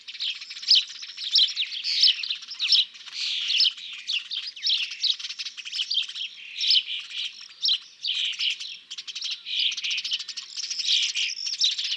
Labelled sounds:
Spotless Starling (Sturnus unicolor)
- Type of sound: alarm call, call, flight call, various calls
- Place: Hoya de Huesca/Plana de Uesca (near Montmesa), Huesca, Aragón, Spain
- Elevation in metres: 420
- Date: 2022-05-22 19:00